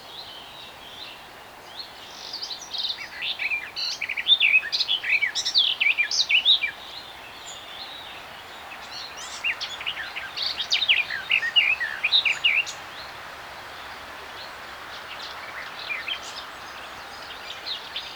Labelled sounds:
Garden Warbler (Sylvia borin)
- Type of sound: song